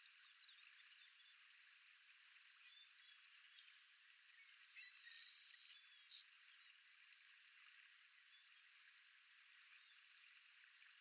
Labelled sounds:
Savannah Sparrow (Passerculus sandwichensis)
- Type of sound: song